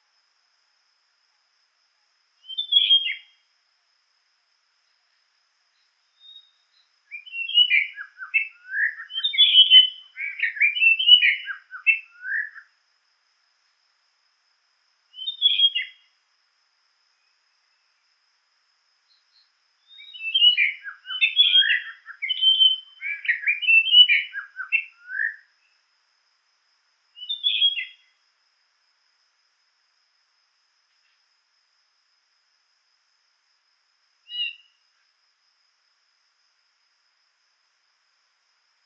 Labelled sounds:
White-crowned Robin-Chat (Cossypha albicapillus)
- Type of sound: song